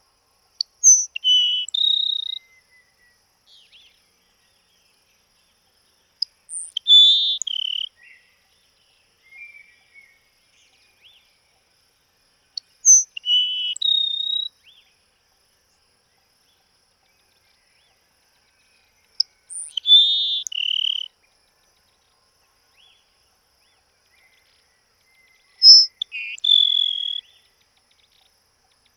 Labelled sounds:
Grassland Sparrow (Ammodramus humeralis)
- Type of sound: song